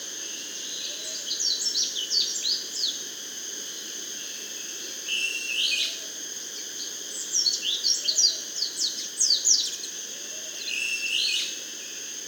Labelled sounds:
Lowland White-eye (Zosterops meyeni)
- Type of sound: song
- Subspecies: batanis
- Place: Orchid Island, Taiwan
- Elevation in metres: 60
- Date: 2020-04-19 16:30